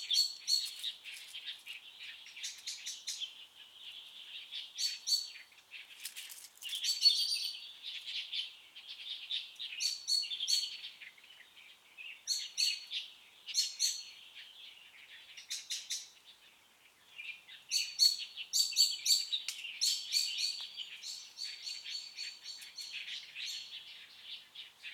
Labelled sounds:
Chinese Blackbird (Turdus mandarinus)
- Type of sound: call